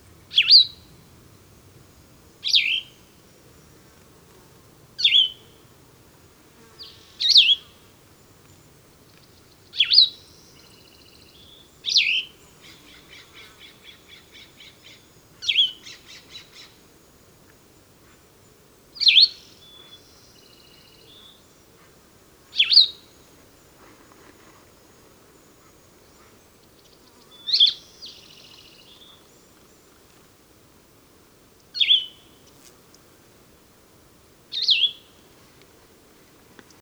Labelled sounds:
Cassin's Vireo (Vireo cassinii)
- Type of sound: song